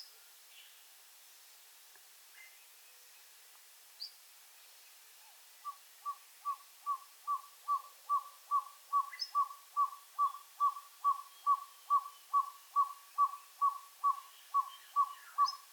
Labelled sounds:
Black-tailed Trogon (Trogon melanurus)
- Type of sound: song